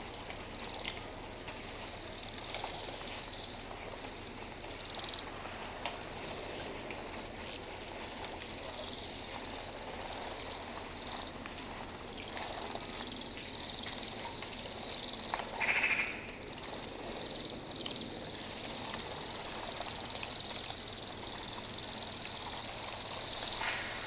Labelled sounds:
Bohemian Waxwing (Bombycilla garrulus)
- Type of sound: call